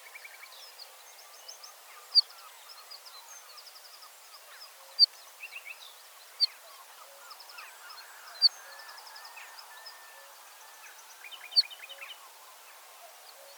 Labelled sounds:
Northern Wheatear (Oenanthe oenanthe)
- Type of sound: alarm call